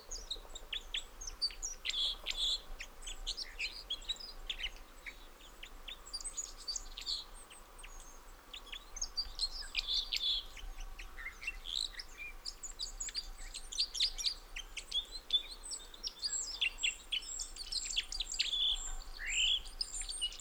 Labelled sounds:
Red Crossbill (Loxia curvirostra)